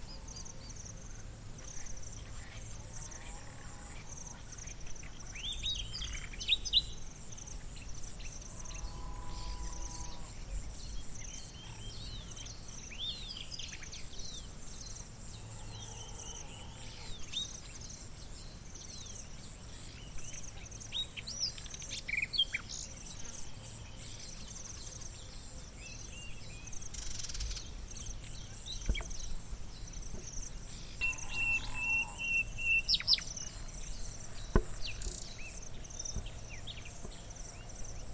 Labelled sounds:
Common Nightingale (Luscinia megarhynchos)
- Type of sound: song